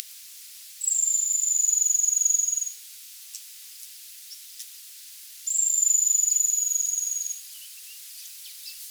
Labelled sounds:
Indochinese Bush Lark (Mirafra erythrocephala)
- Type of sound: call
- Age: adult
- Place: Lumtakong & Surrounds, Thailand
- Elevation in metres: 280
- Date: 2024-01-02 09:57